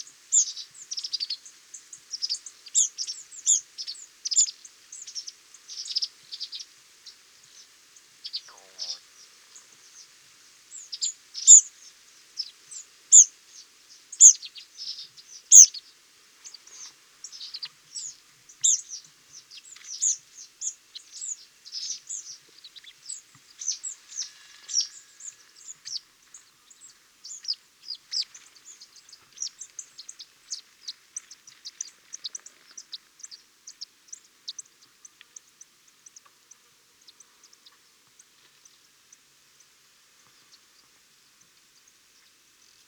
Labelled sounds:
Olive-backed Pipit (Anthus hodgsoni)
- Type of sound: flight call
- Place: Argalant, Töv, Mongolia
- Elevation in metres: 1200
- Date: 2022-09-10 08:00